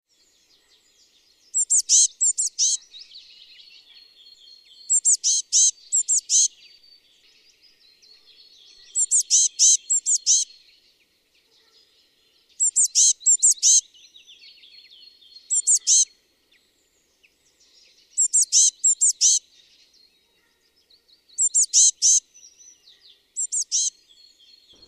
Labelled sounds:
Eurasian Blue Tit (Cyanistes caeruleus)
- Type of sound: Call
- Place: källedalen, Fröstorp, Tibro, Västergötland, Sweden
- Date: 2008-05-01